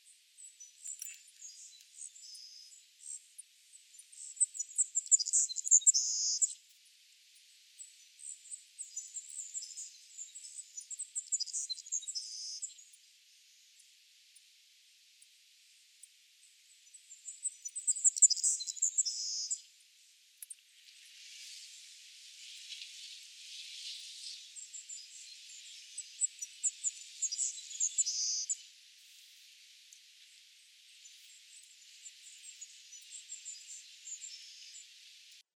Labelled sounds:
Savannah Sparrow (Passerculus sandwichensis)
- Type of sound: song